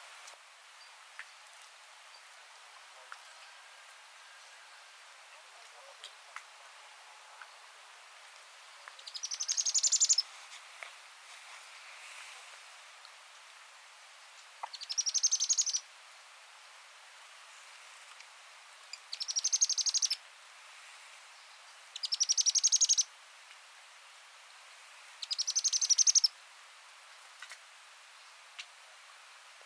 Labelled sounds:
Black-throated Thistletail (Asthenes harterti)
- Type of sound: song